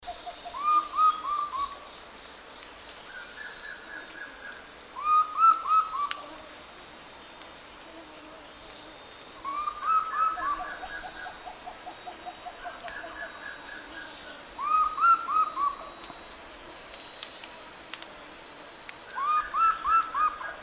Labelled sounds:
Coquerel's Coua (Coua coquereli)
- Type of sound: song
- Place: Ankarafantsika National Park, Mahajanga Province, Madagascar
- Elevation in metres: 180
- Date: 2013-12-04 10:00